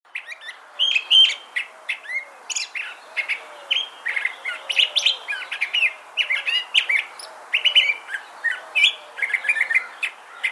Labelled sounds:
Curve-billed Thrasher (Toxostoma curvirostre)
- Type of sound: song
- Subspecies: celsum
- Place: Albuquerque, Bernalillo County, New Mexico, United States
- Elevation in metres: 1600
- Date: 2017-02-18 07:00